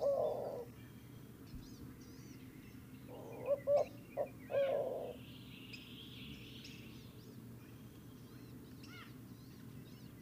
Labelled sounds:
White-winged Dove (Zenaida asiatica)
- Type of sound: song